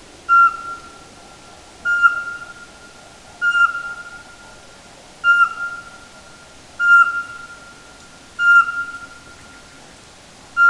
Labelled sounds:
Eurasian Pygmy Owl (Glaucidium passerinum)
- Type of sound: song